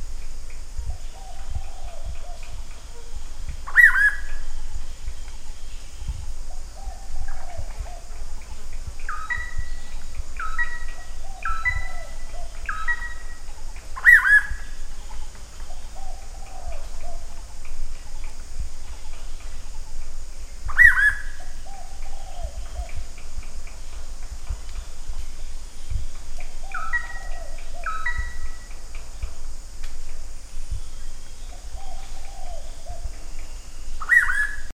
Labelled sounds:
Bar-bellied Pitta (Hydrornis elliotii)
- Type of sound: song